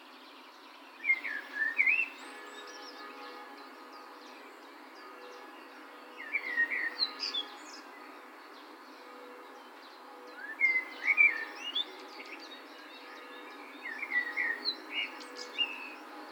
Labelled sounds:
Common Blackbird (Turdus merula)